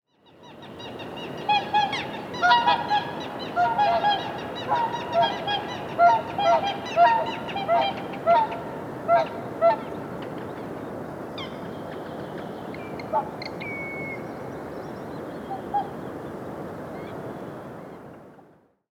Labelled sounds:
Whooper Swan (Cygnus cygnus)
- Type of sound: call
- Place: Storsjödeltat, Ljungdalen Jämtland, Sweden
- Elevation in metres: 550
- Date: 2022-06-02 05:30